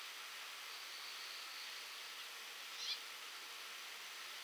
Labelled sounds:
Brambling (Fringilla montifringilla)
- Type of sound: flight call
- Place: Plaça Vila VNG - Catalunya, Spain
- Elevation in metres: 20
- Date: 2023-03-12 06:30